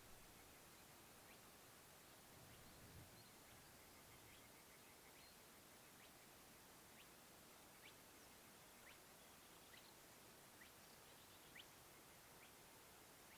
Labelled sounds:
Spotted Crake (Porzana porzana)
- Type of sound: song